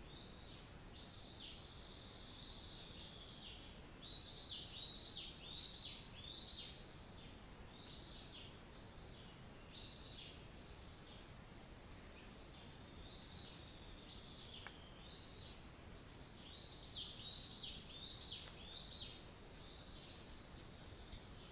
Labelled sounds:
Dot-backed Antbird (Hylophylax punctulatus)
- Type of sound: song